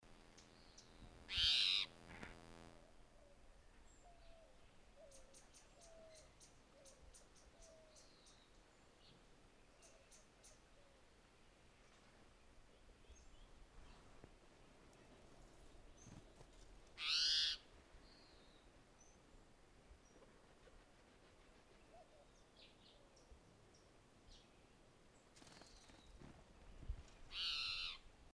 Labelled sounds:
Spotted Towhee (Pipilo maculatus)
- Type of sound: call
- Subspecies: montanus
- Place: Portal, Arizona, United States
- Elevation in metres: 1400
- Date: 2011-06-10 06:17